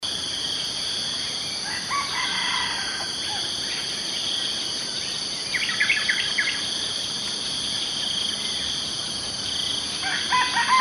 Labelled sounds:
Red Junglefowl (Gallus gallus)
- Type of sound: call
- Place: KSNP; Kuala Selangor, Selangor, Malaysia
- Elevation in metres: 10
- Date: 2015-12-13 05:30